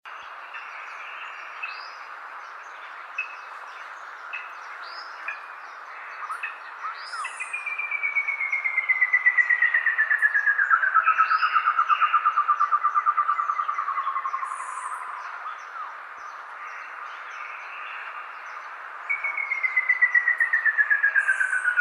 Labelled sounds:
Slaty Bristlefront (Merulaxis ater)
- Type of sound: song
- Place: Reserva Ecológica de Guapiaçu, RJ, Brazil
- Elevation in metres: 500
- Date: 2008-08-26 15:00